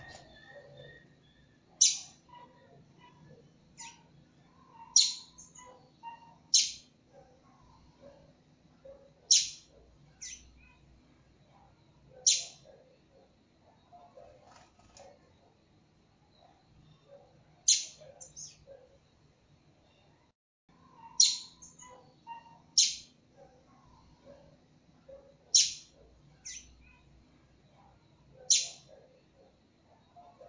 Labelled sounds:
Social Flycatcher (Myiozetetes similis)
- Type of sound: call
- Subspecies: similis
- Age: adult
- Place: Leticia, Leticia, Amazonas, Colombia
- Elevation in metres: 94
- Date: 2022-07-09 11:00
- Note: Se encontró al individuo forrajeando sobre un bejuquero de Calabasita (Estrato herbáceo), en el patio trasero de mi residencia, en la zona urbana de la ciudad de Leticia, Amazonas